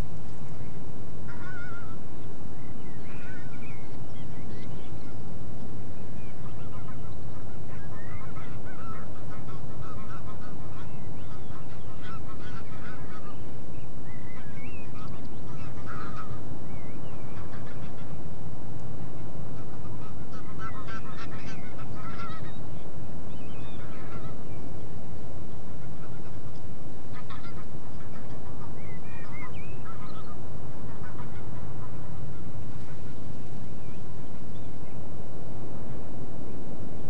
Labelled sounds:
Greylag Goose (Anser anser)
- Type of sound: call